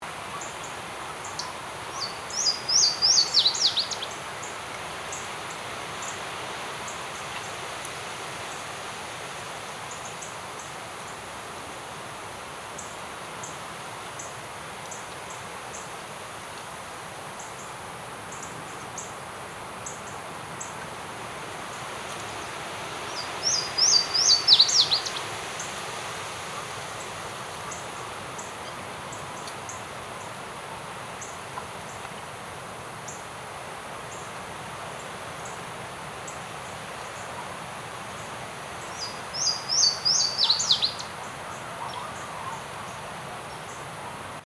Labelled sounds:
Louisiana Waterthrush (Parkesia motacilla)
- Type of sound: song
- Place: Tama (near Burlington), Des Moines, Iowa, United States
- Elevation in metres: 220
- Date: 2024-04-20 16:00